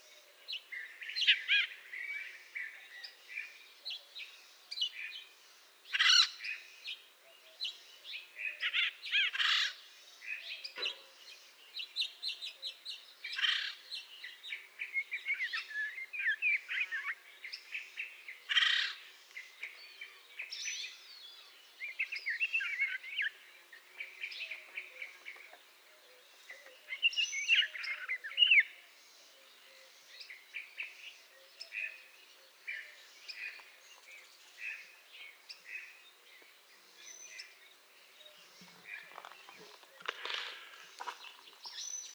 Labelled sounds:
Scott's Oriole (Icterus parisorum)
- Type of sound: subsong